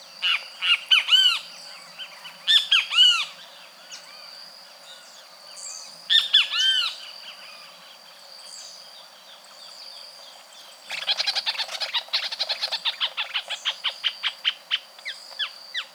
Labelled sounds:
Suiriri Flycatcher (Suiriri suiriri)
- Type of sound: song